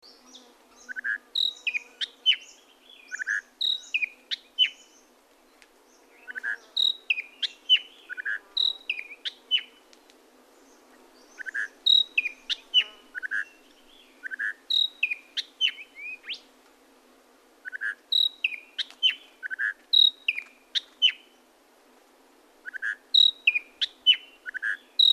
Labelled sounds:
Black-throated Whipbird (Psophodes nigrogularis)
- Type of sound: Song
- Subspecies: oberon
- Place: Fitzgerald River NP, WA, Australia
- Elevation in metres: 300
- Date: 2009-10-22